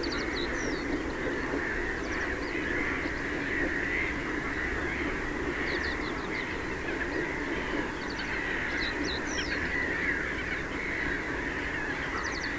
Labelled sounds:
Bluethroat (Luscinia svecica)
- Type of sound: song